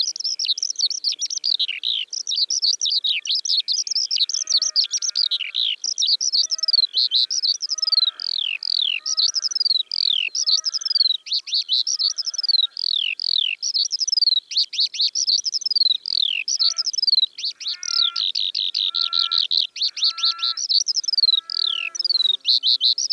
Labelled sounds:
Eurasian Skylark (Alauda arvensis)
- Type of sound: song